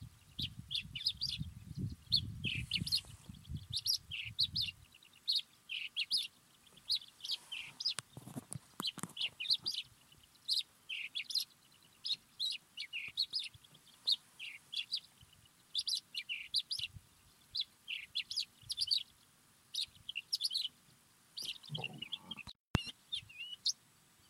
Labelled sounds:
Melodious Lark (Mirafra cheniana)